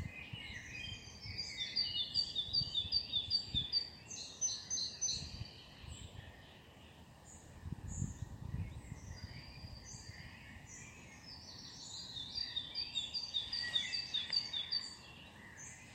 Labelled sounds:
Great Tit (Parus major)
- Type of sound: song